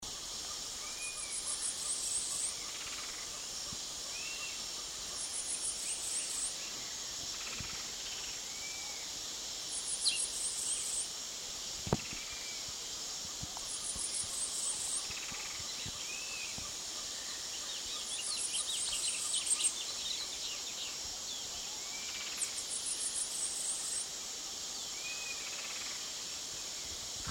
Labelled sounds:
Bananaquit (Coereba flaveola)
- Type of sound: song
- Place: Refigio Bartola, Rio San Juan, Nicaragua
- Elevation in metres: 90
- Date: 2014-09-20 06:30